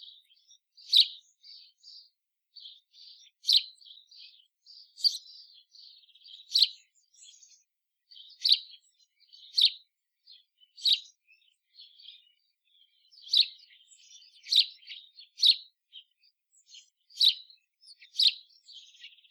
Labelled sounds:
House Sparrow (Passer domesticus)
- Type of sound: song